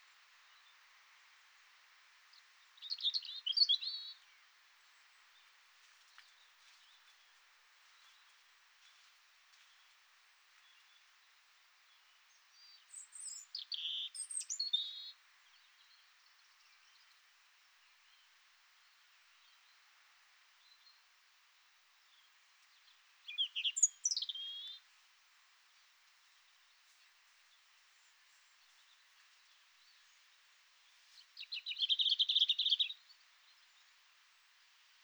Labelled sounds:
European Robin (Erithacus rubecula)